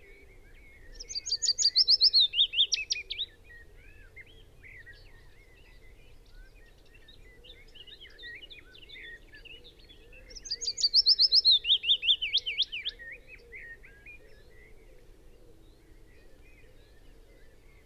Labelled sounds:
Willow Warbler (Phylloscopus trochilus)
- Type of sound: song